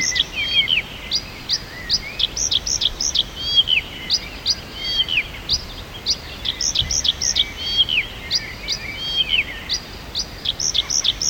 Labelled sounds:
Blyth's Reed Warbler (Acrocephalus dumetorum)
- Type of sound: song